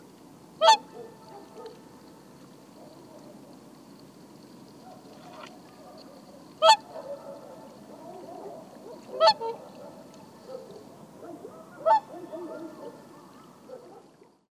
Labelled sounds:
Whooper Swan (Cygnus cygnus)
- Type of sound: alarm call